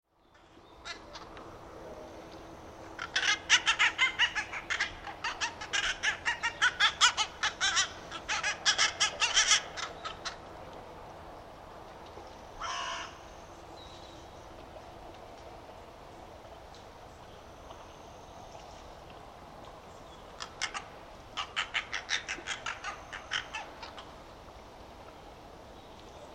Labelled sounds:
Carrion Crow (Corvus corone)
- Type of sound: call
- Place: Punta dos Espiños, Carreirón, Arousa, Galicia, Spain
- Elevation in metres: 0
- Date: 2022-09-01 19:00
- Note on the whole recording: Cackling calls and other calls of a little group (3 birds) perched on pine top